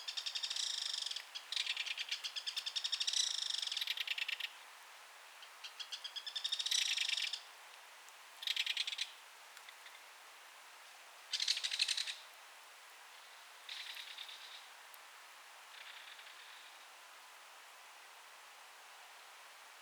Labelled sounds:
Belted Kingfisher (Megaceryle alcyon)